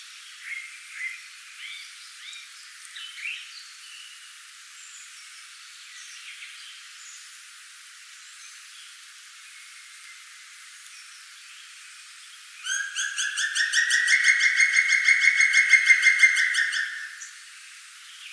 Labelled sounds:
Black Woodpecker (Dryocopus martius)
- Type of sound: song